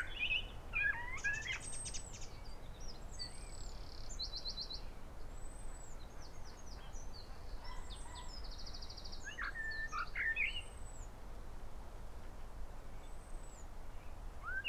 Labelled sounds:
Common Blackbird (Turdus merula)
- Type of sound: song